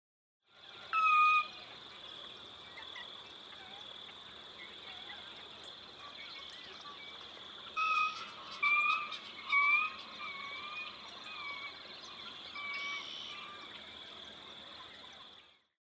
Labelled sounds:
Sora (Porzana carolina)
- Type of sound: call
- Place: Orlando Wetlands, Christmas, Orange County, Florida, United States
- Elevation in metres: 0
- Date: 2014-03-16 08:13
- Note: in marsh cattails, two calling Sora also faint American Coot or Common Gallinule in background